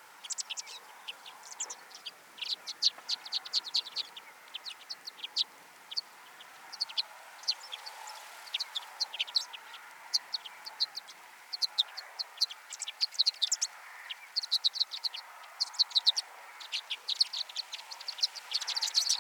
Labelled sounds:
Long-tailed Widowbird (Euplectes progne)
- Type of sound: call